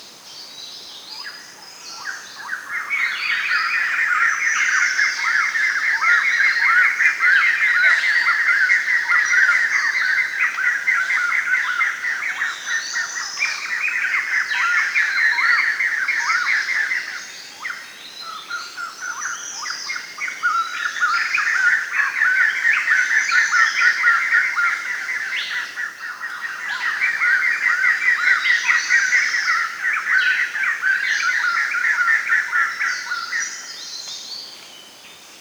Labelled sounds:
White-crested Laughingthrush (Garrulax leucolophus)
- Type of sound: song
- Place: Khao Yai, Nakhon Ratchasima, Thailand
- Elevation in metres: 750
- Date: 1983-03-08 06:45